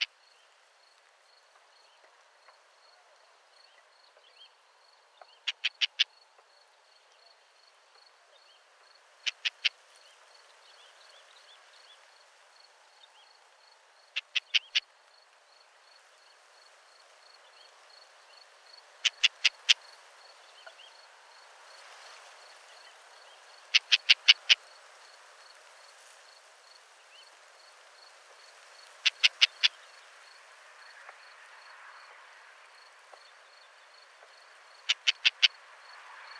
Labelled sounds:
Lesser Grey Shrike (Lanius minor)
- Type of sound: call